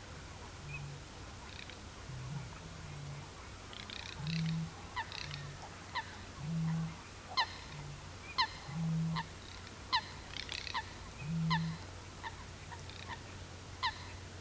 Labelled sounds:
Garganey (Spatula querquedula)
- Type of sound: flight call